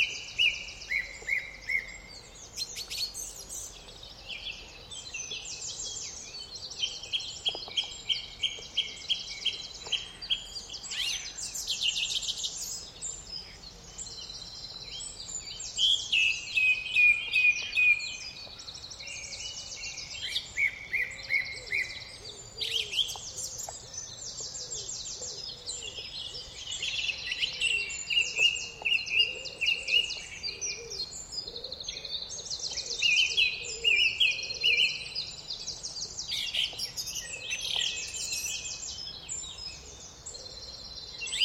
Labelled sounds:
Song Thrush (Turdus philomelos)
- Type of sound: song